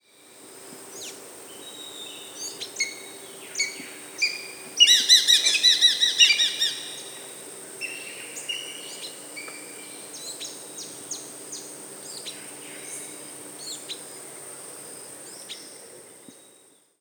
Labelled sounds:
Black-and-white Hawk-Eagle (Spizaetus melanoleucus)
- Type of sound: alarm call
- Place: Matoury, La Levée, French Guiana
- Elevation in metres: 10
- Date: 2021-05-20 16:00
- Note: One bird seen in flight being harassed by two bat falcons